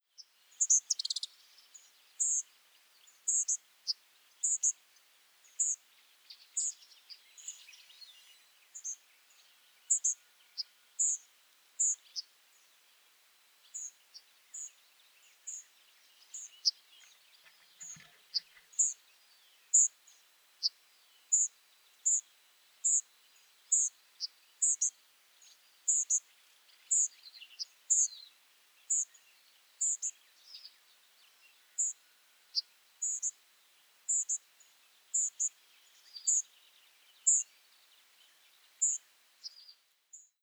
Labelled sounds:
Yellowhammer (Emberiza citrinella)
- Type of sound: begging call, call
- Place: Reinevere, Järva Parish, Järva maakond, Estonia
- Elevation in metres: 120
- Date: 2021-06-26 07:30